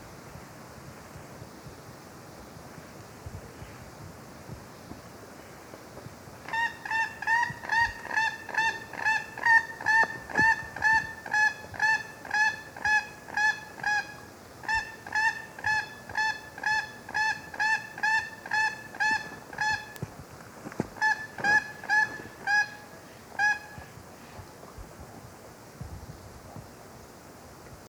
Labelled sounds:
Plate-billed Mountain Toucan (Andigena laminirostris)
- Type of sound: call